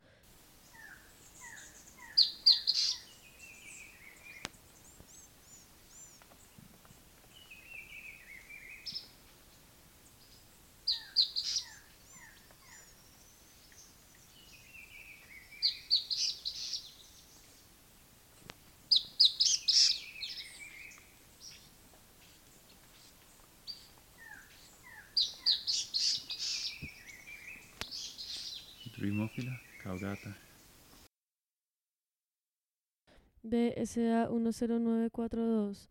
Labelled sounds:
Streak-headed Antbird (Drymophila striaticeps)
- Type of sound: song
- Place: Nariño, Ricaurte, Reserva Natural La Planada, Al sur de Ricaurte, Colombia
- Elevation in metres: 1800
- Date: 1992-06-21